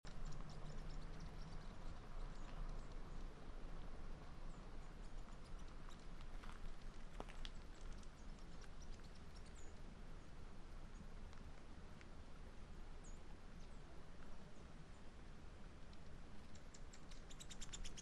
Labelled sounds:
Green-bearded Helmetcrest (Oxypogon guerinii)
- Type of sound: call
- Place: Chingaza National Park, Colombia
- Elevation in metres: 3400
- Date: 2017-02-12 11:00
- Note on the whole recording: Unfortunately, rather faint calls from two different individuals, initially involved in an agonistic interaction, thereafter flying around non-flowering Espeletia plants within the páramo foraging